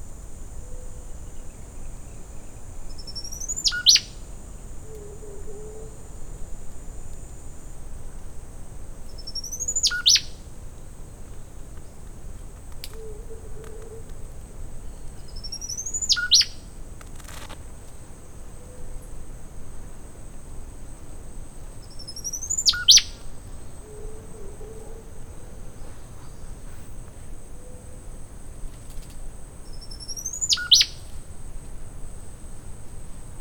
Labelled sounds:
Bay Wren (Cantorchilus nigricapillus)
- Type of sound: song